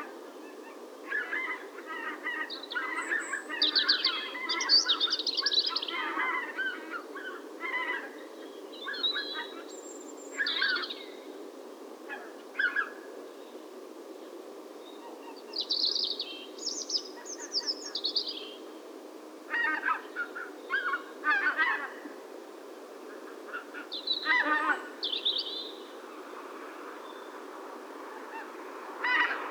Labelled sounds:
Greater White-fronted Goose (Anser albifrons)